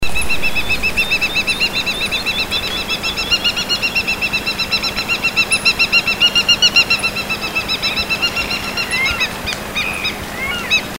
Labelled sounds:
River Lapwing (Vanellus duvaucelii)
- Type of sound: alarm call, call
- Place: Dhikala Forest Rest House, Jim Corbett National Park, Uttaranchal, India
- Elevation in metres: 600
- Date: 2011-03-05
- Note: This was given after several birds chased each other around, it wasn't in flight but after the bird had alighted one of the sand bars